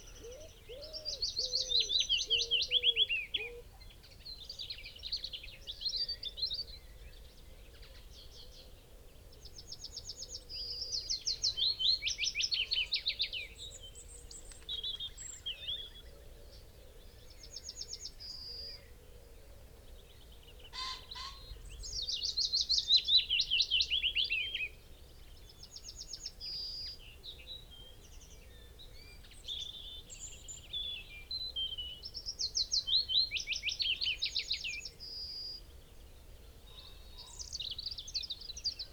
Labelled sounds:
Willow Warbler (Phylloscopus trochilus)
- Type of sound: song